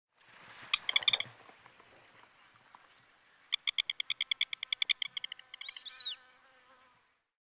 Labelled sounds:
Long-toed Lapwing (Vanellus crassirostris)
- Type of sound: call
- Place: Mahango Game reserve, Namibia
- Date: 2016-11-18 8:00